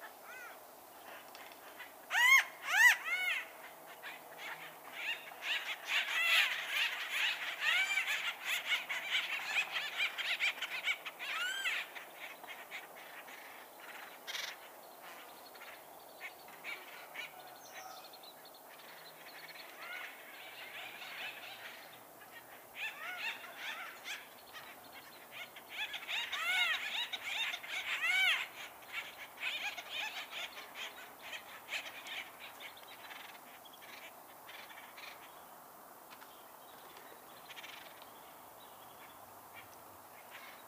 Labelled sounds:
Acorn Woodpecker (Melanerpes formicivorus)